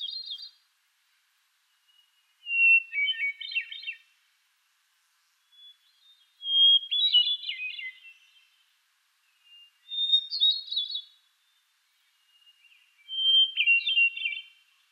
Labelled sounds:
Hermit Thrush (Catharus guttatus)